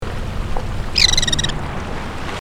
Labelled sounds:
Black Turnstone (Arenaria melanocephala)
- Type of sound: call
- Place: United States West Cliff Drive, Santa Cruz, Santa Cruz Co., California, United States
- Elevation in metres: 0
- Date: 2009-01-12 14:00